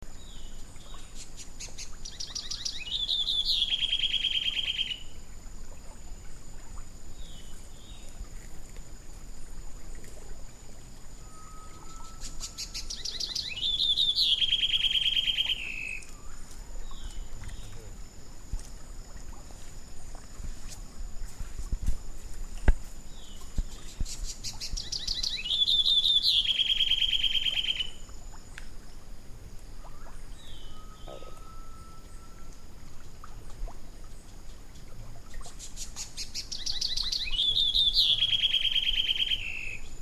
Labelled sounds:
White-naped Seedeater (Sporophila fringilloides)
- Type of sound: song
- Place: Mitu, Vaupes, Colombia
- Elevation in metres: 170
- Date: 2012-01-09 08:00